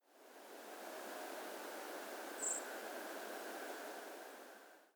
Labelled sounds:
Common Blackbird (Turdus merula)
- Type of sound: nocturnal flight call
- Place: Tychy Hetmańska (near Tychy), Tychy, śląskie, Poland
- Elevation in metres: 260
- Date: 2020-03-02 00:33